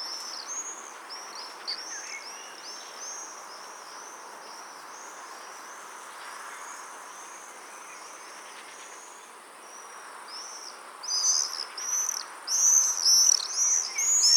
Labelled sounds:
Common Swift (Apus apus)